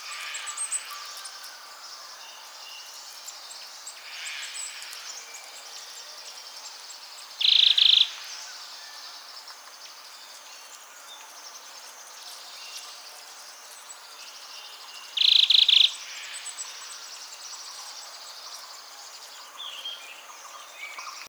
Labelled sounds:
Chestnut-vented Nuthatch (Sitta nagaensis)
- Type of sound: call